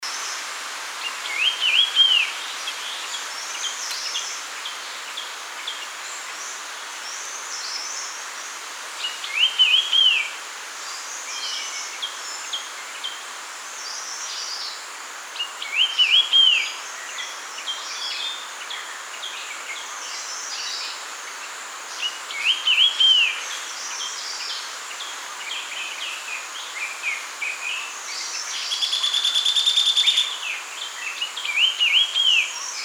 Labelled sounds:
Rufous-backed Sibia (Leioptila annectens)
- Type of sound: song
- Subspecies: eximia
- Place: east of Ho Tuyen Lam Lake, Dalat Plateau, Lam Ha District, Lâm Đồng, Vietnam
- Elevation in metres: 1500
- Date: 2014-03-10 10:27